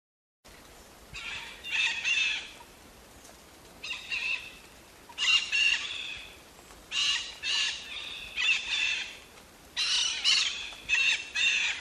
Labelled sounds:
Golden-plumed Parakeet (Leptosittaca branickii)
- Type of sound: call, song
- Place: Bosque Protector Cooperativa Jima, Gualaquiza, Morona Santiago, Ecuador
- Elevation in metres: 3000
- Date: 2013-04-16 17:30